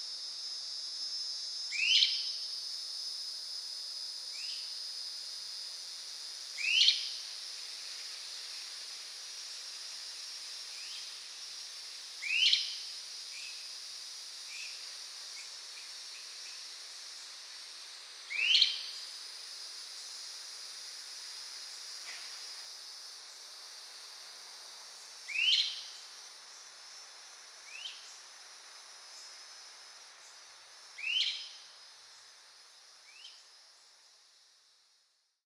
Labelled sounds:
Great Crested Flycatcher (Myiarchus crinitus)
- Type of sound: call